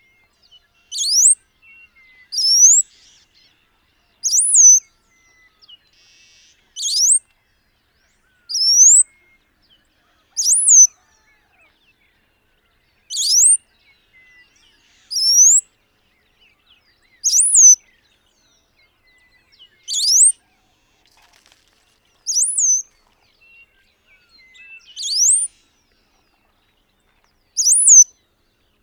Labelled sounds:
Grey-winged Inca Finch (Incaspiza ortizi)